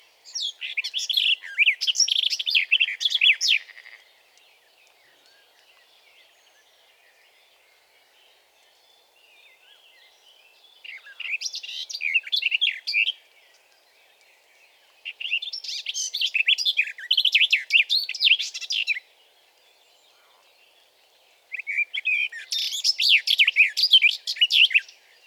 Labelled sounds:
Garden Warbler (Sylvia borin)
- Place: Hersfeld-Rotenburg (near Wildeck), Kassel, Hessen, Germany
- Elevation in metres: 220
- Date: 2022-06-01 06:00